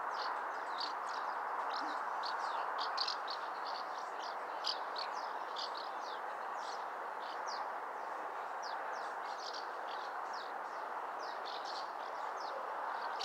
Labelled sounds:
Common House Martin (Delichon urbicum)
- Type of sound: flight call